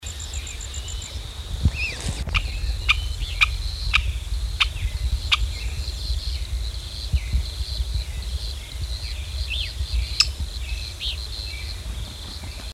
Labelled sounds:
Maranon Crescentchest (Melanopareia maranonica)
- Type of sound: call
- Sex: male
- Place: Zamora-Chinchipe: SE Zumba: turnoff to Chito on La Chonta - El Chorro road, Ecuador
- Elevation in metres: 1150
- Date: 2003-02-08 14:20